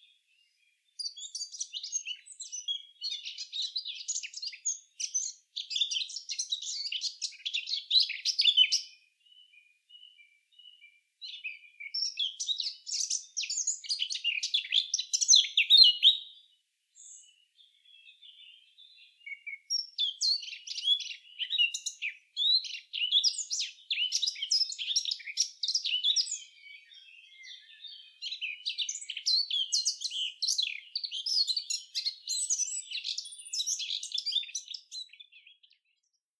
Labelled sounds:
Eurasian Blackcap (Sylvia atricapilla)
- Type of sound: song